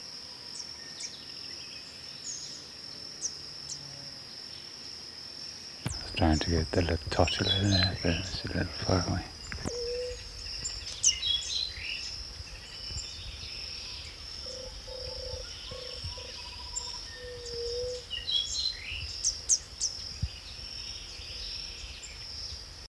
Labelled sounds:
White-tipped Dove (Leptotila verreauxi)
- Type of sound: song